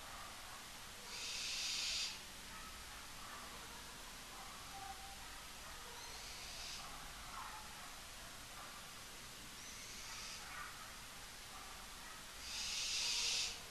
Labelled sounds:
Western Barn Owl (Tyto alba)
- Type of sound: begging call